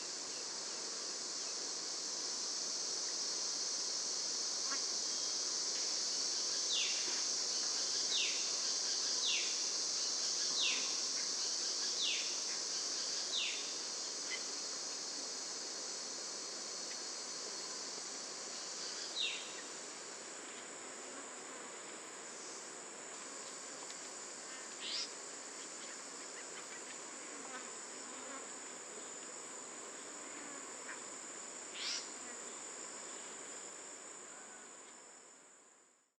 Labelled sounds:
White-naped Monarch (Carterornis pileatus)